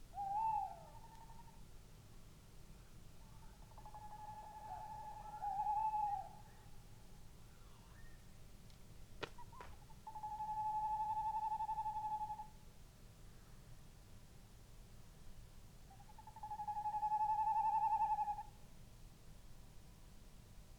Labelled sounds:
Tawny Owl (Strix aluco)